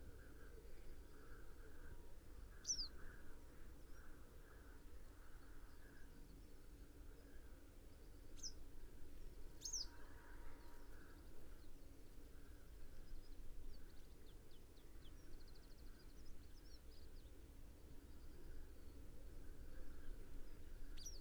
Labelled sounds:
Western Yellow Wagtail (Motacilla flava)
- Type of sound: call, flight call
- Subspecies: flavissima
- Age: adult
- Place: Ryedale District (near West Lutton), North Yorkshire, England, United Kingdom
- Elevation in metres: 110
- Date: 2020-07-25 06:48